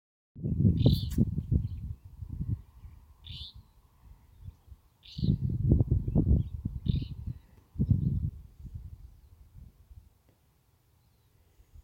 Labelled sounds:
Capped Wheatear (Oenanthe pileata)
- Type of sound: call
- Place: Darling Hills, Western Cape, South Africa
- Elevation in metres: 40
- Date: 2019-10-13 08:00
- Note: Calling from top of low bush on roadside